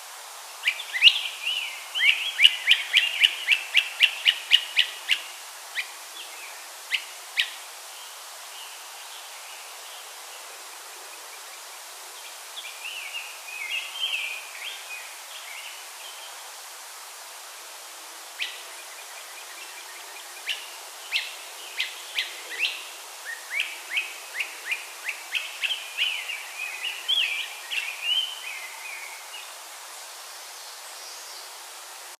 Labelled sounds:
Great Crested Flycatcher (Myiarchus crinitus)
- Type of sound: song